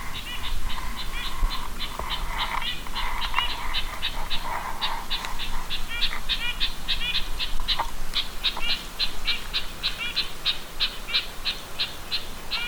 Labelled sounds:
Red-breasted Nuthatch (Sitta canadensis)
- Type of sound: call